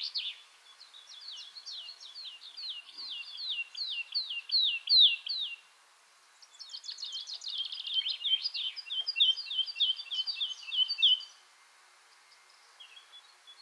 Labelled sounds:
Woodlark (Lullula arborea)
- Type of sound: song